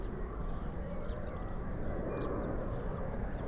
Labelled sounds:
Corn Bunting (Emberiza calandra)
- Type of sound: song
- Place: Russin, Geneva Canton, Switzerland
- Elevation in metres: 430
- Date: 2023-06-21